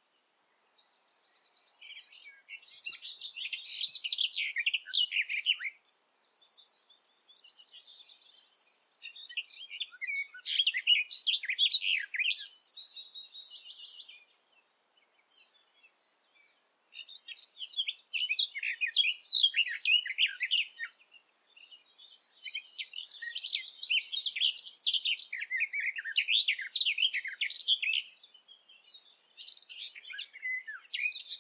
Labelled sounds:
Garden Warbler (Sylvia borin)
- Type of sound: song